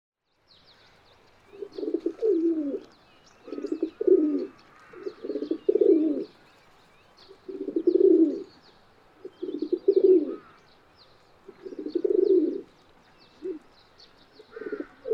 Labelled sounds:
Rock Dove (Columba livia)
- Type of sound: song
- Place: Yusmarg, Jammu and Kashmir, India
- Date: 2019-06-26 6:05